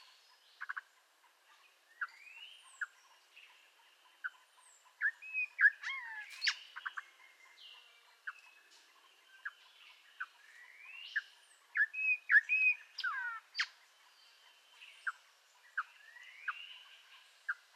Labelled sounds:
Blue Mockingbird (Melanotis caerulescens)